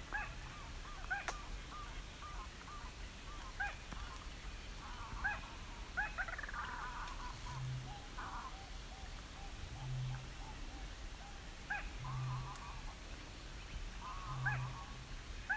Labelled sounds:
Little Crake (Zapornia parva)
- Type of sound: song